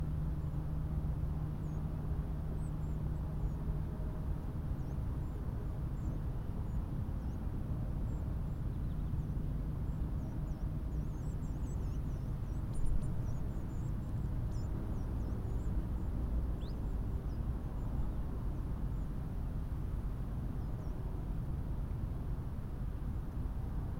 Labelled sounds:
Coal Tit (Periparus ater)
- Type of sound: flight call
- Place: Wellerlooi, Bergen, Hamert, Pikmeeuwenwater, Netherlands
- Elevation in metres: 30
- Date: 2021-09-26 09:18